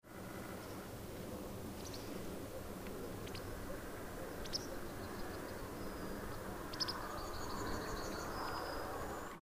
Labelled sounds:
White Wagtail (Motacilla alba)
- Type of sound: call, call in the flight
- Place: Secymin, Middle Vistula River, Poland
- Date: 2010-02-27 15:00